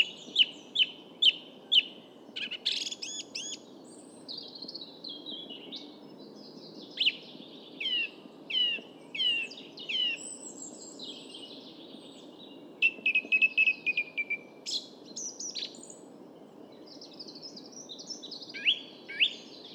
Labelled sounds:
Song Thrush (Turdus philomelos)
- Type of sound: song